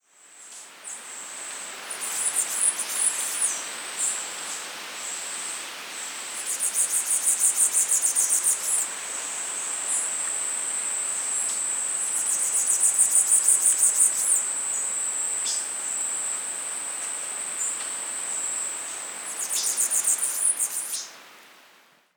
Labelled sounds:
Bananaquit (Coereba flaveola)
- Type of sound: song
- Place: El Valle, Antón, Antón, Coclé Province, Panama
- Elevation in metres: 900
- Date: 2020-03-09 12:30
- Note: MixPre 3 II / SennheiserME66-K6 ; High Pass Filter 4000Hz 6db